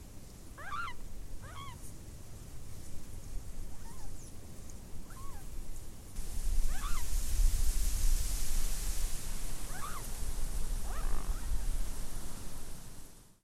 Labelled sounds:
Mute Swan (Cygnus olor)
- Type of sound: call
- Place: Inishbofin, County Galway, Ireland
- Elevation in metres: 20
- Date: 2014-10-14 12:00
- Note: Two pairs of adult Mute Swans were present but not in each other's company on Lough Bofin, a large brackish lake on Inishbofin. At times the pairs drifted up to 100m apart before swimming back towards each other, although they never came within 20m. Calls came from each pair. As I watched all four, it became obvious that only the adult females (each accompanied by an adult male) were calling to each other. During the first two seconds of the recording you can hear one being answered by the other. Due to a gusty wind drowning out calls, I had to delete several broadcasts in which one female answered the other. However, the two were exchanging calls regularly. At 0:11 a male calls. His voice is different and has a snorting or sneezing quality. Unfortunately, just as the male 'snorts', the more distant of the two females calls in response to the female that accompanied the snorting male. Her response - because she was at least 50m away - is almost masked by the male's vocalisation. Nonetheless, the 'conversation' (exchange of calls) between two females can be discerned